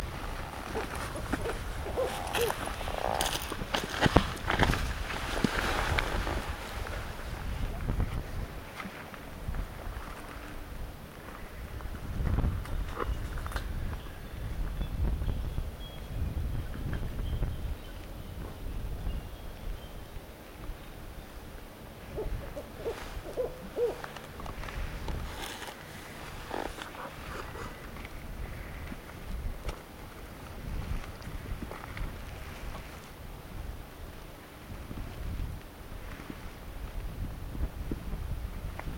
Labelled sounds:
Fulvous Owl (Strix fulvescens)
- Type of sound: song
- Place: Cañada de León, Santa Catarina Ixtepeji, Oaxaca, Mexico
- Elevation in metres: 2900
- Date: 2022-01-19 18:12